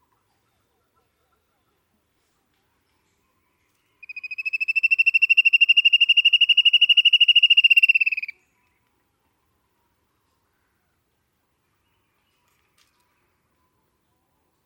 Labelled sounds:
Spot-backed Antshrike (Hypoedaleus guttatus)
- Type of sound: song